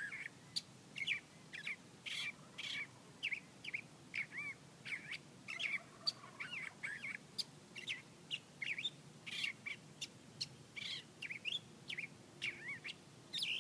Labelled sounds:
California Thrasher (Toxostoma redivivum)
- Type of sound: song